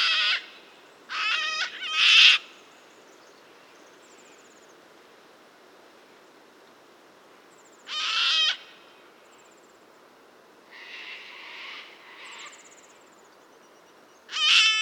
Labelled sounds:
Sulphur-crested Cockatoo (Cacatua galerita)
- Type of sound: call